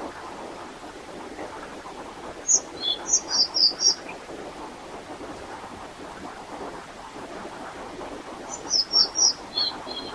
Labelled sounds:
Semicollared Flycatcher (Ficedula semitorquata)